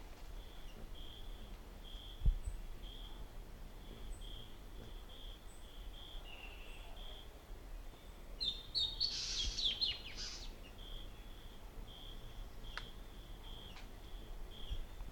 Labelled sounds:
Streak-headed Antbird (Drymophila striaticeps)
- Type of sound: song